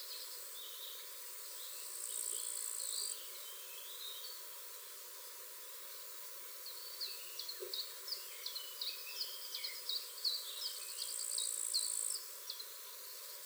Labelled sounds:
Common Chiffchaff (Phylloscopus collybita)
- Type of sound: song